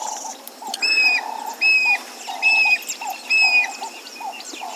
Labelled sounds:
African Grey Hornbill (Lophoceros nasutus)
- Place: Kwa Kuchinia, Babati Rural, Manyara Region, Tanzania
- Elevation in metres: 1100
- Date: 2023-04-25 08:30